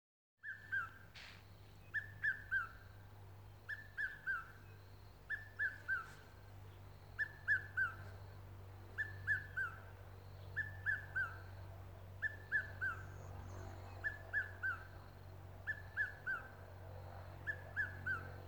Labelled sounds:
Red-chested Cuckoo (Cuculus solitarius)
- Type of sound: song
- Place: Bronkhorstspruit, Metsweding, Gauteng, South Africa
- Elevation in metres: 1500
- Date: 2018-11-03 16:00